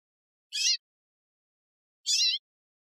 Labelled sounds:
Common Rosefinch (Carpodacus erythrinus)
- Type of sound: call
- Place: The Biebrza National Park, Poland
- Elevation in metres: 110
- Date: 2019-05-19 19:00